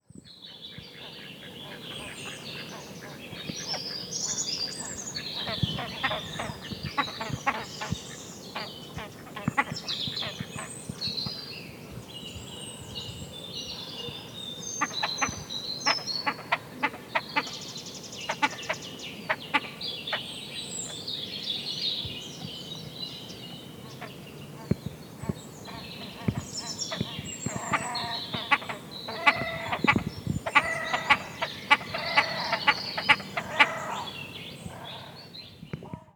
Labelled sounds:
Great Crested Grebe (Podiceps cristatus)
- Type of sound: duet, song
- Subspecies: cristatus
- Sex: female, male
- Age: adult
- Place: Region Hannover (near Wunstorf), Niedersachsen, Germany
- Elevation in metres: 40
- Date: 2021-03-20 07:20